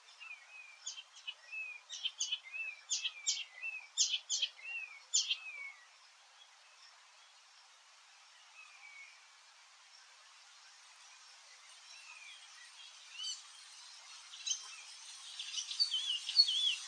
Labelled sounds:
Icterine Warbler (Hippolais icterina)
- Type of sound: song
- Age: adult
- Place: Mala Kopanica, Općina Velika Kopanica, Brodsko-posavska županija, Croatia
- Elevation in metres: 80
- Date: 2020-05-04 08:30